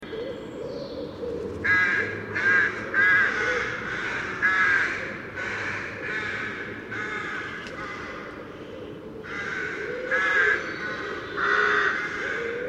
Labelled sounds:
Rook (Corvus frugilegus)
- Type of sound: flight call, song
- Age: adult
- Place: Bellecombe - Gaite (near Lyon), Rhône, Auvergne-Rhône-Alpes, France
- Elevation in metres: 170
- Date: 2020-04-12 07:00
- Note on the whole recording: En vol et posé dans des platanes